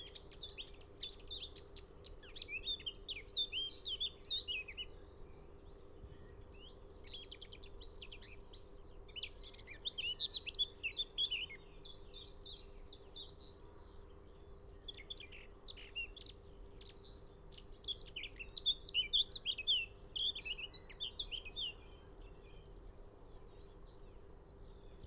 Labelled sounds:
Eurasian Blackcap (Sylvia atricapilla)
- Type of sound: song
- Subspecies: atricapilla
- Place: Ryedale District (near West Lutton), North Yorkshire, England, United Kingdom
- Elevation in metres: 110
- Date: 2023-05-27 06:52